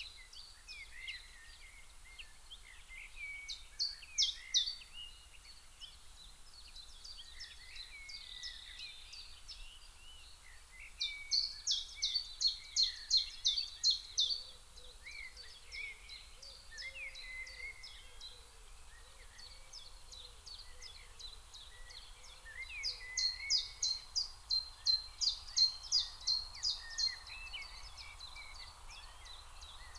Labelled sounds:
Common Chiffchaff (Phylloscopus collybita)
- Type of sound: song